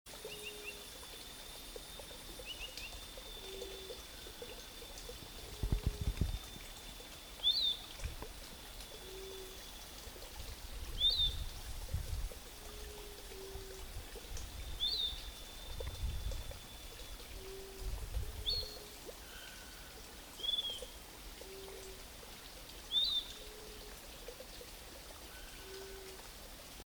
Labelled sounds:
Piratic Flycatcher (Legatus leucophaius)
- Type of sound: song
- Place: Atibaia, SP, Brazil
- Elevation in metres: 800
- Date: 2013-12-09 13:00